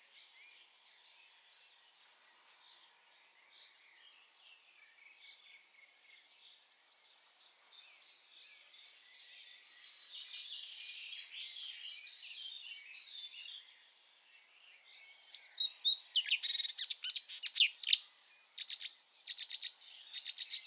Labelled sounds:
Marsh Warbler (Acrocephalus palustris)
- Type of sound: song